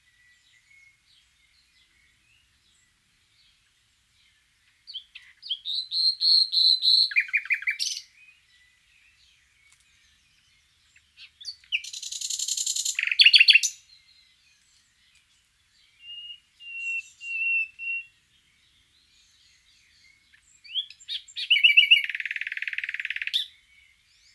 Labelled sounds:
Common Nightingale (Luscinia megarhynchos)
- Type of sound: song